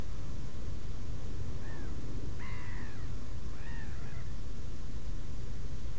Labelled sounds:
Black-headed Gull (Chroicocephalus ridibundus)
- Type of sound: nocturnal flight call
- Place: Bempton, East Riding of Yorkshire, England, United Kingdom
- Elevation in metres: 70
- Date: 2024-03-17 23:00